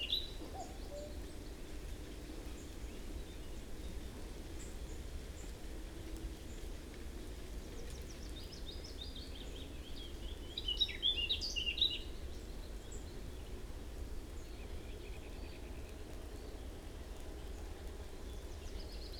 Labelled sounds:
Common Cuckoo (Cuculus canorus)
- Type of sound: song